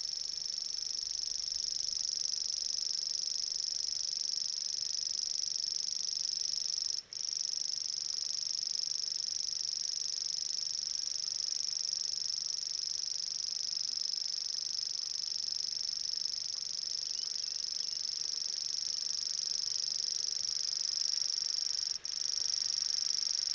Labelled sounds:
Common Grasshopper Warbler (Locustella naevia)
- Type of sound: song